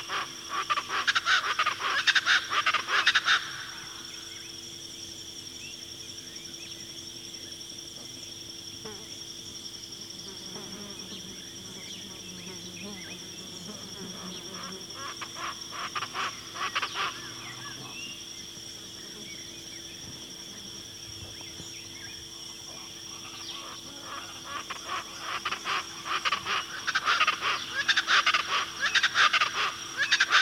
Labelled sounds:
Speckled Chachalaca (Ortalis guttata)
- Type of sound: song